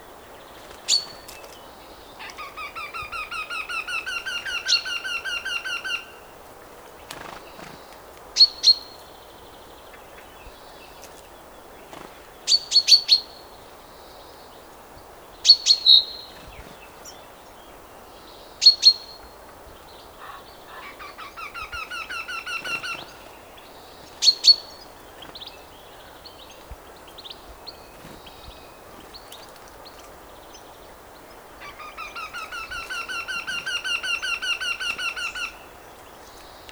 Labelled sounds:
Eurasian Wryneck (Jynx torquilla)
- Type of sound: song